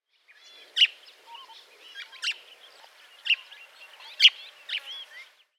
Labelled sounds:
White-browed Woodswallow (Artamus superciliosus)
- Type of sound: call
- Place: Bowra Station, near Cunnamulla, Queensland, Australia
- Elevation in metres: 200
- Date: 2015-10-15 16:00